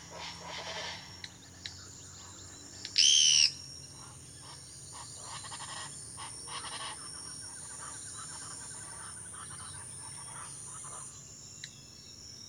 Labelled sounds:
Pale-eyed Pygmy Tyrant (Atalotriccus pilaris)
- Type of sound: song